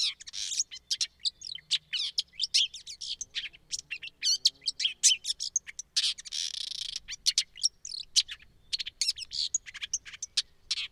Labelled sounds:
Red-backed Shrike (Lanius collurio)
- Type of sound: song